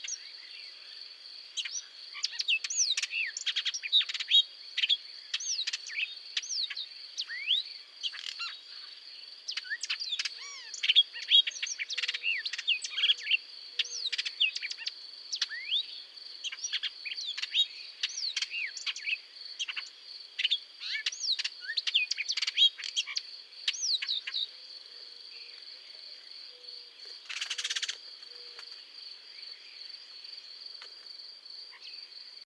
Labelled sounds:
Hooded Oriole (Icterus cucullatus)